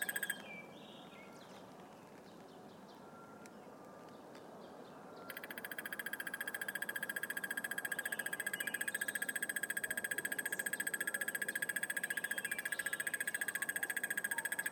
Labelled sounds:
Crested Barbet (Trachyphonus vaillantii)
- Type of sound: song